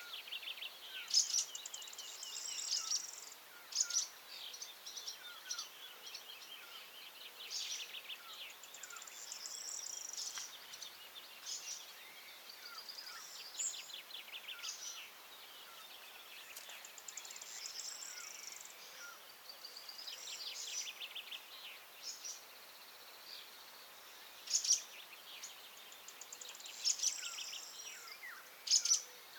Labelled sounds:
Barn Swallow (Hirundo rustica)